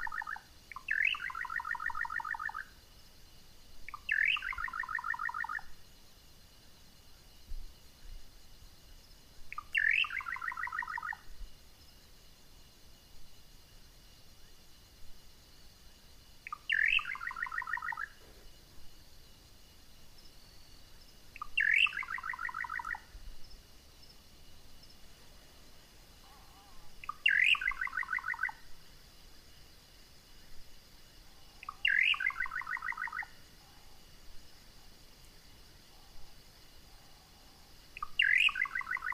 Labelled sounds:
Little Nightjar (Setopagis parvula)
- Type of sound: song